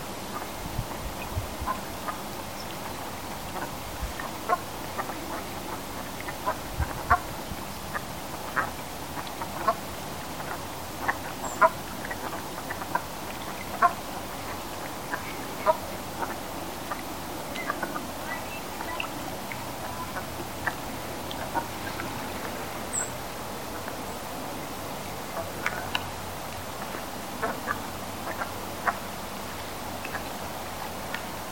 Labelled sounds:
Brant Goose (Branta bernicla)
- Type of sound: call
- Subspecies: hrota
- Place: East Providence, Providence County, Rhode Island, United States
- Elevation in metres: 0
- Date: 2016-03-26 12:30
- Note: Recorded with Canon EOS Rebel T3i Built-in mic, then amplified with Audacity. Habitat: Brackish (leaning towards saltwater) bay area, with rocky shorelines. Heavily developed in some areas. Behavior: Large, loose flock of ~300 Brant feeding and vocalizing, some flying northward out of sight. Plumage: Pale-bellied subspecies. Conditions: Calm, mild (~50F), partly cloudy March day